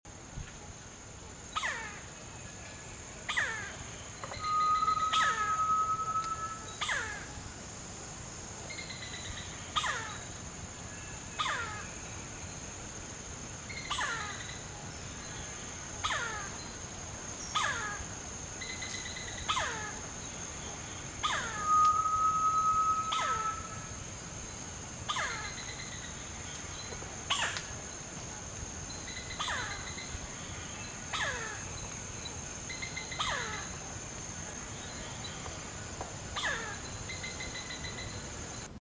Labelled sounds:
Red-necked Woodpecker (Campephilus rubricollis)
- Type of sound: call
- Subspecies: rubricollis
- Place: San Carlos del Rio Negro, Amazonas, Venezuela
- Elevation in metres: 119
- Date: 1985-04-07